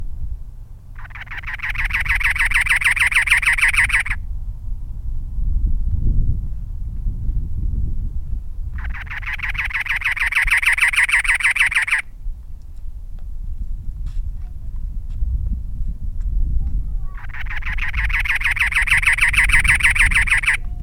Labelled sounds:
Cactus Wren (Campylorhynchus brunneicapillus)
- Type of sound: song
- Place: Borrego Springs, San Diego County, California, United States
- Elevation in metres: 240
- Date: 2016-01-02 10:00